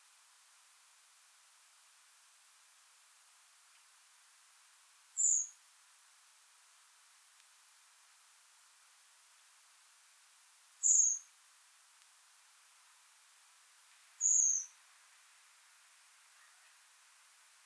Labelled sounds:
Common Blackbird (Turdus merula)
- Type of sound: flight call
- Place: Arnhem, Arnhem, Gelderland, Netherlands
- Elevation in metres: 10
- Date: 2019-11-21 07:07
- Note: sounds a bit like a Bohemian Waxwing